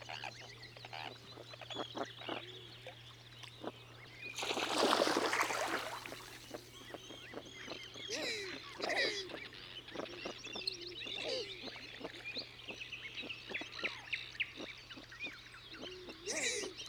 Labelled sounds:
Red-breasted Merganser (Mergus serrator)
- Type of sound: song
- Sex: female, male
- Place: Stora Karlsö, Gotland, Sweden
- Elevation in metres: 30
- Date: 2019-06-04 08:00